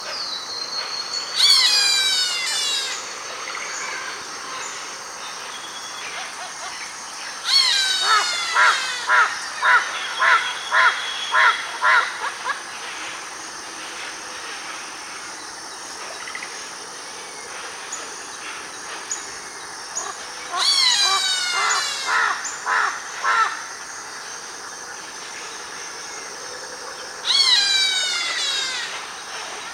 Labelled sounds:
Slender-billed Kite (Helicolestes hamatus)
- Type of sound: song
- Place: Uarini, State of Amazonas, Brazil
- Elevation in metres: 40
- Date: 2018-04-05 08:00